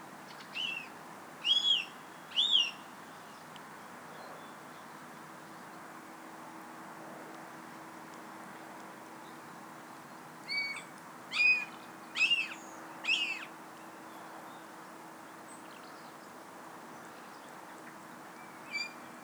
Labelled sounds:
Common Buzzard (Buteo buteo)
- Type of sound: call